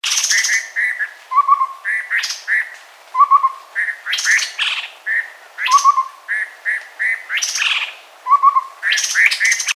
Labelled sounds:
Red-billed Scimitar Babbler (Pomatorhinus ochraceiceps)
- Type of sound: song
- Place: Tam Dao, Vietnam
- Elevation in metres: 1100
- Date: 2009-03-12
- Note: Pair responding to playback